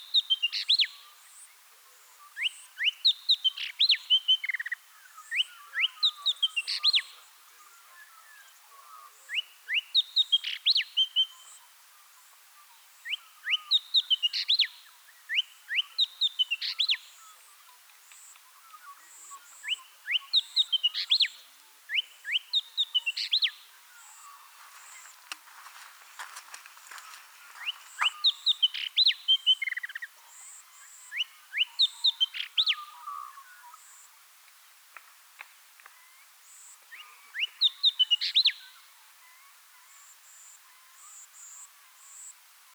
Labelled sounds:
Rufous Fieldwren (Calamanthus campestris)
- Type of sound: song